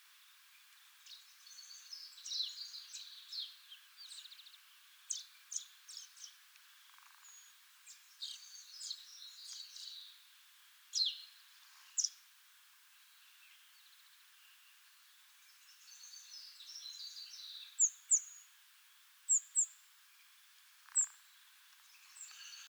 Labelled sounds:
Painted Whitestart (Myioborus pictus)